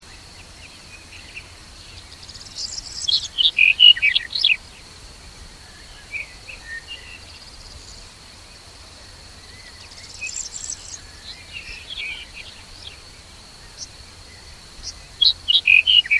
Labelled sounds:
Black-headed Bunting (Emberiza melanocephala)
- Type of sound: song
- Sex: male
- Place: Zlatinata, Strelcha, Pazardzhik Province, Bulgaria
- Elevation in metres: 480
- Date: 2015-05-09 20:31